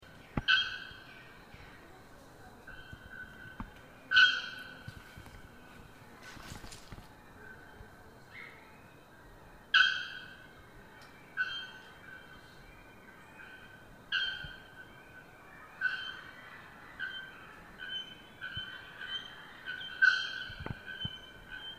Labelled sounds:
Bare-throated Bellbird (Procnias nudicollis)
- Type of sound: song
- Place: Brasil/RJ/Angra dos Reis/Ilha grande/redes ECOAVES, Brazil
- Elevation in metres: 220
- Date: 2012-07-14 07:31